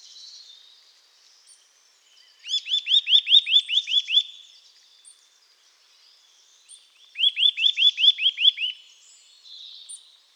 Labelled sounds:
Eurasian Nuthatch (Sitta europaea)
- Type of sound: song